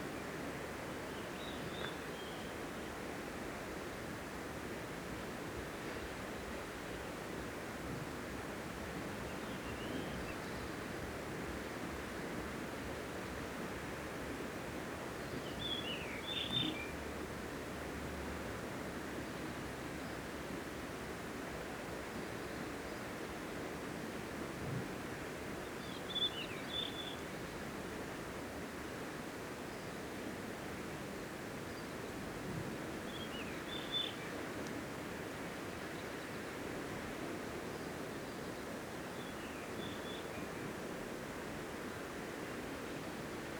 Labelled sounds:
Blue Rock Thrush (Monticola solitarius)
- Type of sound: nocturnal flight call, song
- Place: Cap Leucate, Leucate, Langeudoc-Rousillon, France
- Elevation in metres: 40
- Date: 2018-04-01 02:00